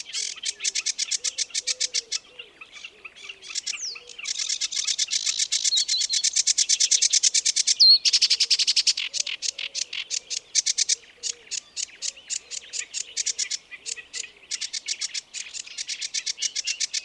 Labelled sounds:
Sedge Warbler (Acrocephalus schoenobaenus)
- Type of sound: song